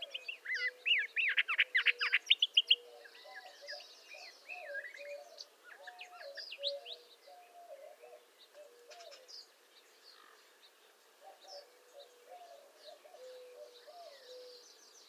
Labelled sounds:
Curve-billed Thrasher (Toxostoma curvirostre)